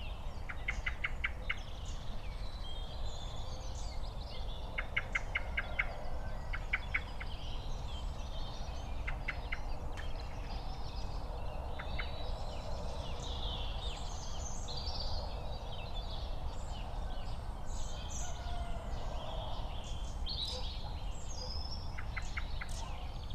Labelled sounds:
Common Blackbird (Turdus merula)